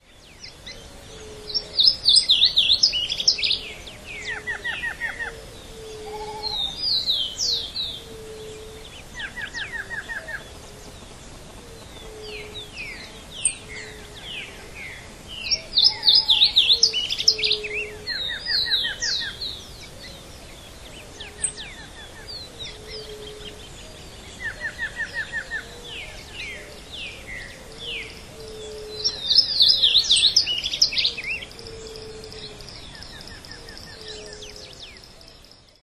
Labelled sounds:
Southern Yellowthroat (Geothlypis velata)
- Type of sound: song
- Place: Colonia Lavalleja- Salto - Río Arapey Chico, Uruguay
- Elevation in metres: 90
- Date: 2017-11-05 06:30